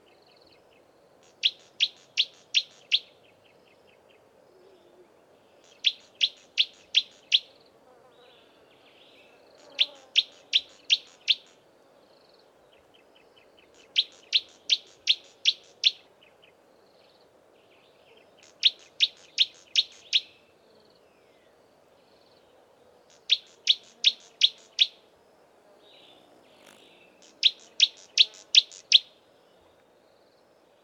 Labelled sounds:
Green-backed Camaroptera (Camaroptera brachyura)
- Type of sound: song
- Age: adult
- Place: Makana Local Municipality (near KwaNdwanyana), Western District, Eastern Cape, South Africa
- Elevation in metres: 80
- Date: 2021-02-09 11:30
- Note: Bird calling low in bushes in a drainage line on a hot morning in mid summer